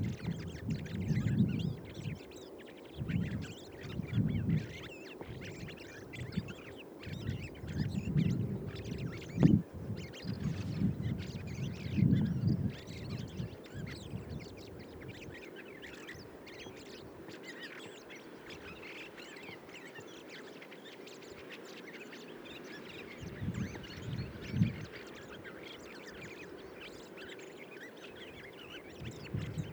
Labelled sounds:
Fieldfare (Turdus pilaris)